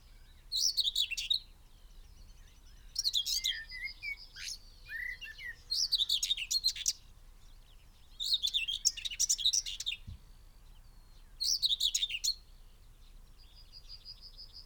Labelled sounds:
Common Whitethroat (Curruca communis)
- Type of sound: song